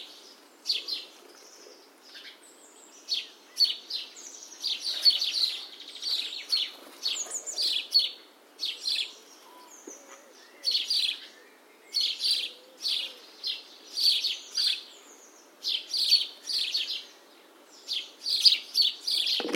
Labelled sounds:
House Sparrow (Passer domesticus)